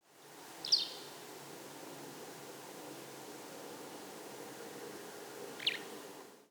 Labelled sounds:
Eurasian Skylark (Alauda arvensis)
- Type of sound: nocturnal flight call
- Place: Cordes-sur-Ciel, Tarn, Occitanie, France
- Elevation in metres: 280
- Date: 2021-10-16 06:45
- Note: High-pass filtered. hd-p2 + clippy em272 + 30cm eo parabola